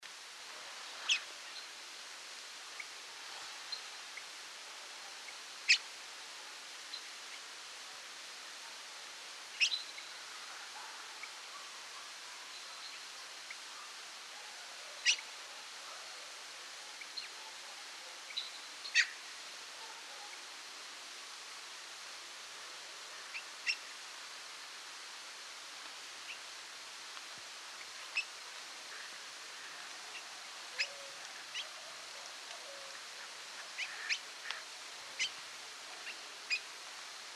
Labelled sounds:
Diuca Finch (Diuca diuca)
- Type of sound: call
- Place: Estero Margarita, Quilpué, Valparaíso., Chile
- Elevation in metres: 155
- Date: 2022-07-11 13:51
- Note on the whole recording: DCB 846-10a